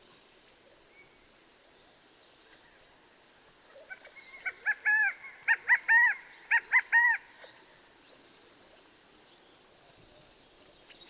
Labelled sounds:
California Quail (Callipepla californica)